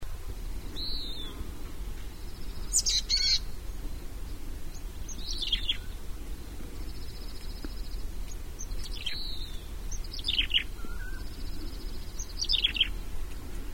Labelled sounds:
Mountain Chickadee (Poecile gambeli)
- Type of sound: call
- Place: Antelope Valley, Sierra County, California, United States
- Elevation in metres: 1500
- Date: 2000-06-13 08:55
- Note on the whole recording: The song came from low down in a bushy conifer. I saw a Mountain Chickadee in the same tree shortly before